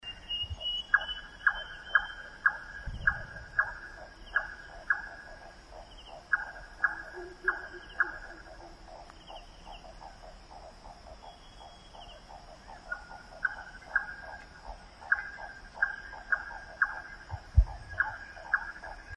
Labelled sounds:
Large-tailed Nightjar (Caprimulgus macrurus)
- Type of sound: call
- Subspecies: schlegelii
- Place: Indonesia Bara Village, Buru, Moluccas, Indonesia
- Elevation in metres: 5
- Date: 2009-11-02 04:45